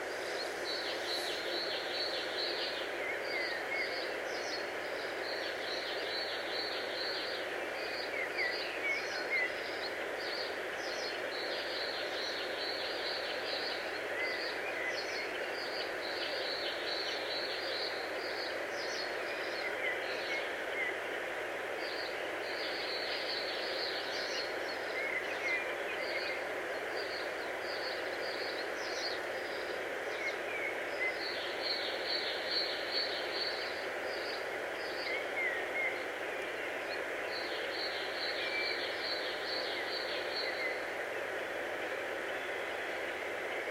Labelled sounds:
Common Reed Bunting (Emberiza schoeniclus)
- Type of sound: song